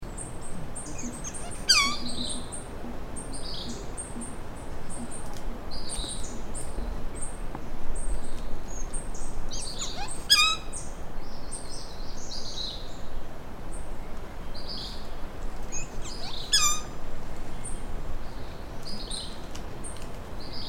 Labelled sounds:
Greater Antillean Grackle (Quiscalus niger)
- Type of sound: song
- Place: Humacao Nature Reserve, Puerto Rico
- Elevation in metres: 0
- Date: 2014-03-07 09:11
- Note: 3 strophes of primary song. Habitat is forested freshwater wetland adjacent to ocean coastline